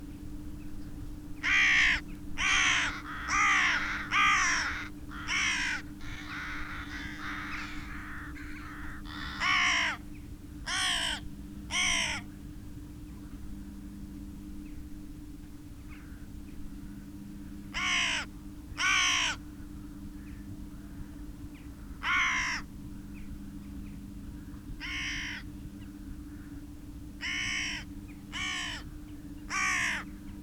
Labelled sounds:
Carrion Crow (Corvus corone)
- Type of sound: call, flight call
- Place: Ryedale District (near Helperthorpe), North Yorkshire, England, United Kingdom
- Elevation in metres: 100
- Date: 2016-12-04 08:40